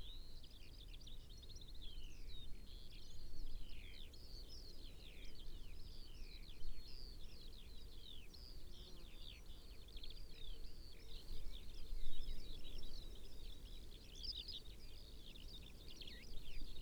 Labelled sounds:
Eurasian Skylark (Alauda arvensis)